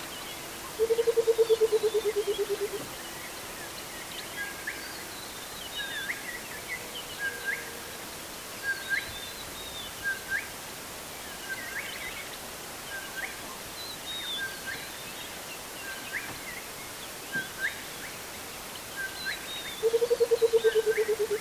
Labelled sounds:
Burchell's Coucal (Centropus burchellii)
- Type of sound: song